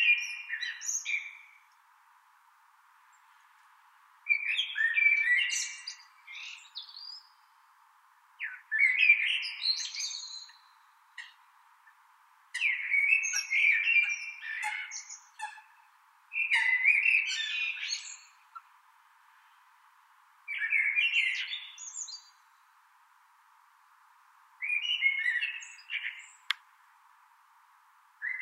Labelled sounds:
Common Blackbird (Turdus merula)
- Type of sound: song